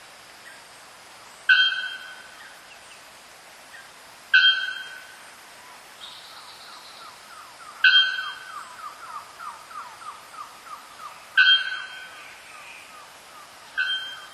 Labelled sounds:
Bare-throated Bellbird (Procnias nudicollis)
- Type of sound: song